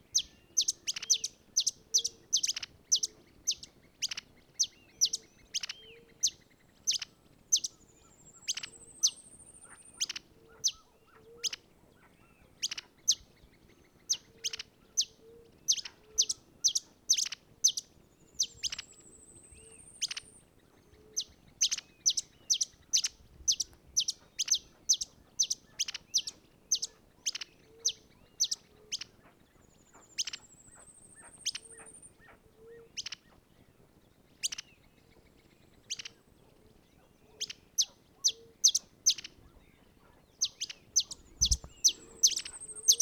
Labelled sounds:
White-throated Tyrannulet (Mecocerculus leucophrys)
- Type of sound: dawn song